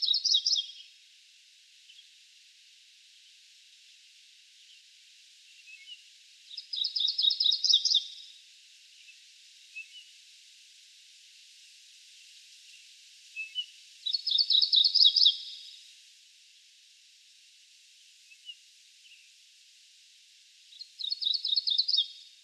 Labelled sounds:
MacGillivray's Warbler (Geothlypis tolmiei)
- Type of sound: song